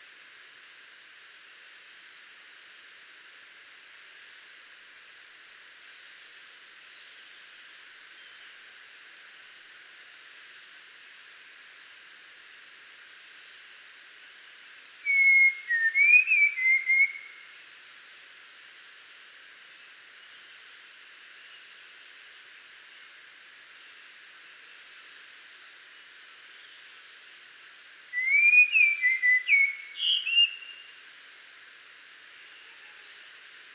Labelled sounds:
Spot-winged Thrush (Geokichla spiloptera)
- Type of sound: song